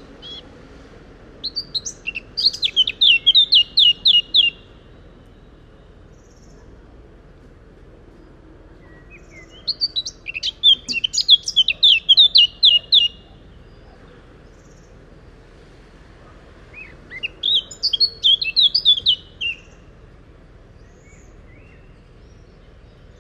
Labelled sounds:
Eurasian Blackcap (Sylvia atricapilla)
- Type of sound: song